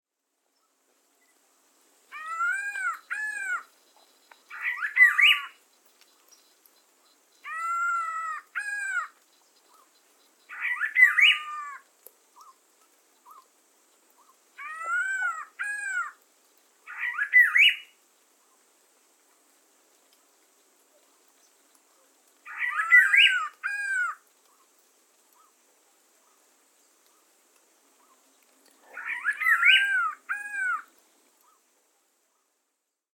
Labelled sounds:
Malayan Laughingthrush (Trochalopteron peninsulae)
- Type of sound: duet, song
- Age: adult
- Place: Cameron Highlands (near Brinchang), Pahang, Malaysia
- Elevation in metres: 1600
- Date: 2023-12-16 10:30